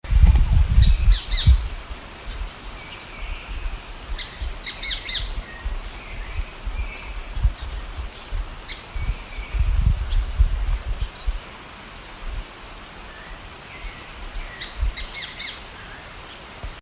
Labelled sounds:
Grey-capped Flycatcher (Myiozetetes granadensis)
- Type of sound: call
- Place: Arenal Observatory Lodge, Fortuna, Costa Rica
- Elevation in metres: 750
- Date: 2016-07-27 06:00
- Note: Calling from a electrical line near what appeared to be its nest wedged in between the breaker box and pole about 15ft above me